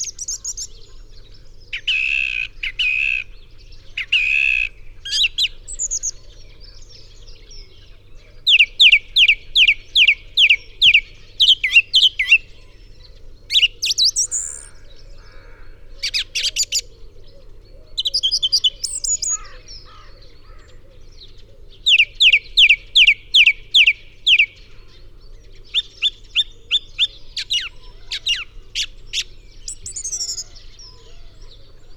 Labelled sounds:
Song Thrush (Turdus philomelos)
- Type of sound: song